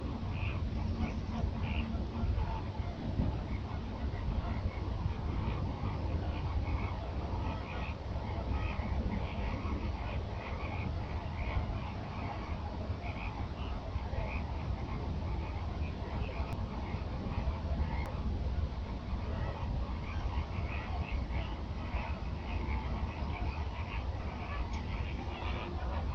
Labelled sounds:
Greater Flamingo (Phoenicopterus roseus)
- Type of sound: Display calls, call
- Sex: female, male
- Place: Rosolina, Provincia di Rovigo, Veneto, Italy
- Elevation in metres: 0
- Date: 2020-02-08 09:30